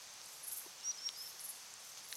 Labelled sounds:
Common Sandpiper (Actitis hypoleucos)
- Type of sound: nocturnal flight call
- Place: Raizeux, Yvelines, Île-de-France, France
- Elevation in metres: 130
- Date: 2021-08-24 03:30